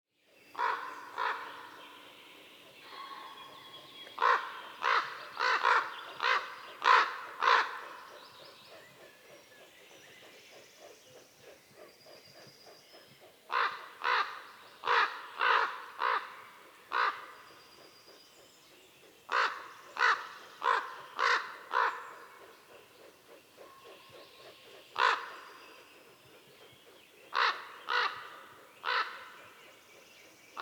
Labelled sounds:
Northern Raven (Corvus corax)
- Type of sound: flight call
- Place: Kvasovo, Berehivs'kyi district, Zakarpattia Oblast, Ukraine
- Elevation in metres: 140
- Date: 2023-04-27 09:20